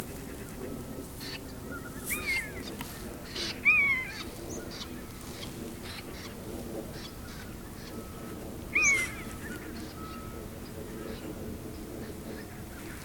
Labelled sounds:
Common Snipe (Gallinago gallinago)
- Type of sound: flight call
- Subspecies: gallinago
- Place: Uitdammerdijk, Kinsel, Netherlands
- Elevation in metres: 70
- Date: 2023-12-14 10:30